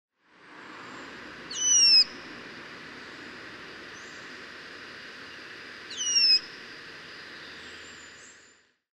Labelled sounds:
Black-and-crimson Oriole (Oriolus cruentus)
- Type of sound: call
- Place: Area around Rafflesia Centre, Crocker Range, Sabah, Borneo, Malaysia
- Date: 2017-02-02 08:00